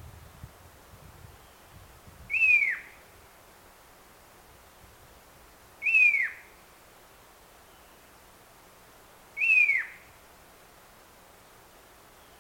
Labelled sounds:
Ocellated Tapaculo (Acropternis orthonyx)